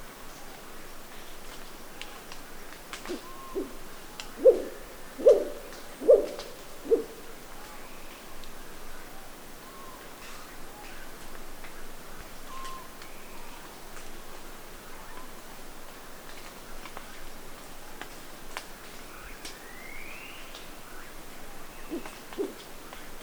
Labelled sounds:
Mottled Owl (Strix virgata)
- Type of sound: song